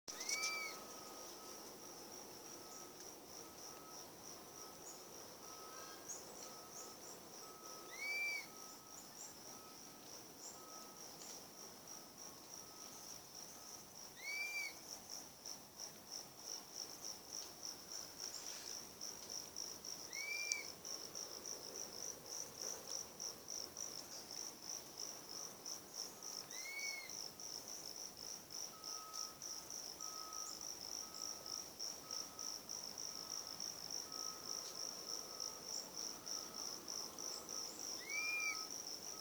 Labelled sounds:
Dusky-capped Flycatcher (Myiarchus tuberculifer)
- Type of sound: call
- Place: Finca Cashapa (Sector Las Urupas), Rio Amarillo, Santa Rita, Copan, Honduras
- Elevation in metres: 800
- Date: 2014-11-25 10:30
- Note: The same individual later on vocalized differently and was recorded on XC204865